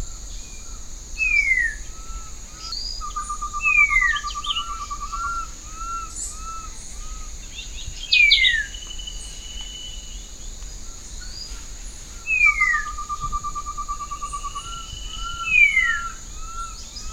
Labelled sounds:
Slaty-capped Shrike-Vireo (Vireolanius leucotis)
- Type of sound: song